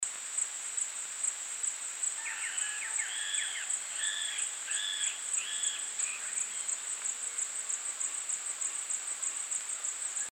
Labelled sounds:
Mombasa Woodpecker (Campethera mombassica)
- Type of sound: song
- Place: Arabuko-Sokoke Forest, Kenya
- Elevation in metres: 60
- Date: 2018-12-03 09:43